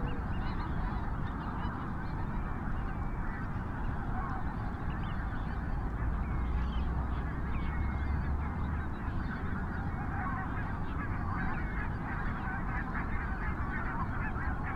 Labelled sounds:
Pink-footed Goose (Anser brachyrhynchus)